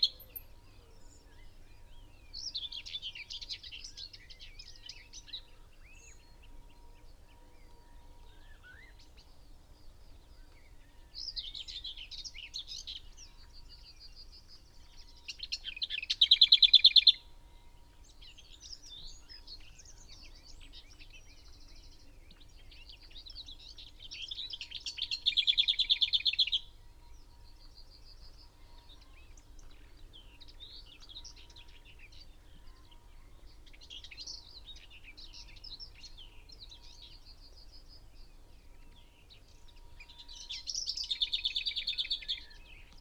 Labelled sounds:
Lesser Whitethroat (Curruca curruca)
- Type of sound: song